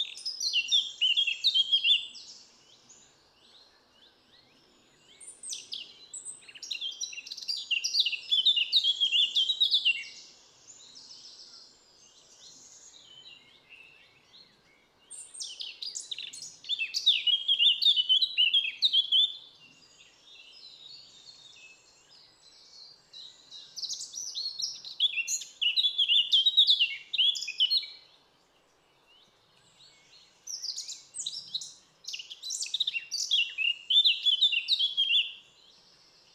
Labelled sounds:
Eurasian Blackcap (Sylvia atricapilla)